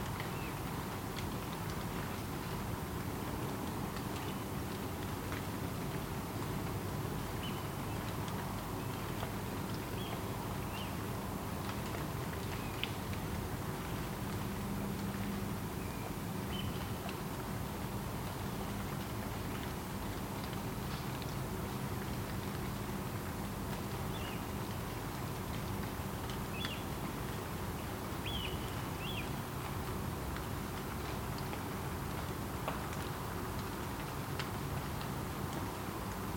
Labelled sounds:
Eurasian Oystercatcher (Haematopus ostralegus)
- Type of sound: nocturnal flight call